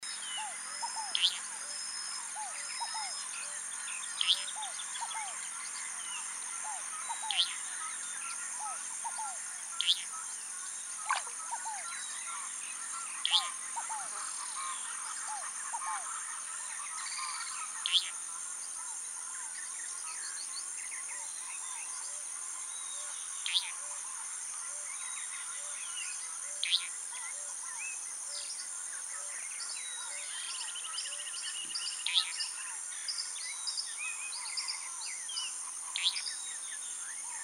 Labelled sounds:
Pied Water Tyrant (Fluvicola pica)
- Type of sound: call
- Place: Finca Campo Alegre, Arauca, Colombia
- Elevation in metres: 120
- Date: 2022-11-07 06:33